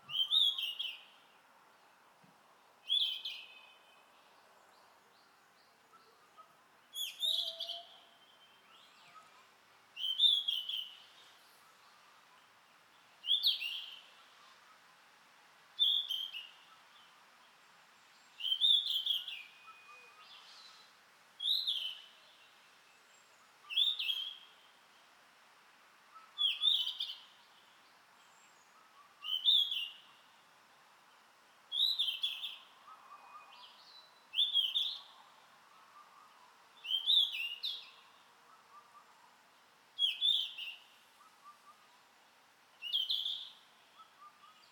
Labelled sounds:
Yellow-rumped Flycatcher (Ficedula zanthopygia)
- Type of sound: song